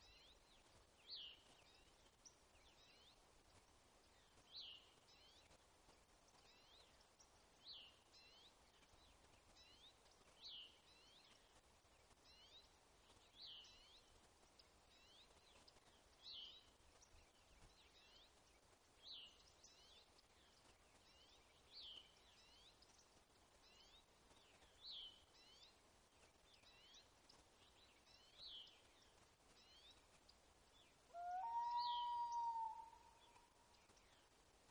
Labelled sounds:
Common Loon (Gavia immer)
- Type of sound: call